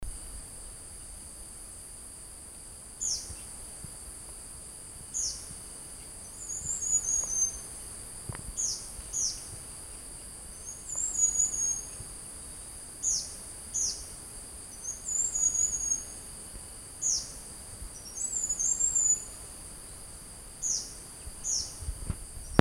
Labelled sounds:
Yellow-breasted Warbler (Phylloscopus montis)
- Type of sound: call, song
- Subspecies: barisanus
- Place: Beutong, Kabupaten Nagan Raya, Aceh, Indonesia
- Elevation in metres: 1400
- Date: 2019-12-06 09:00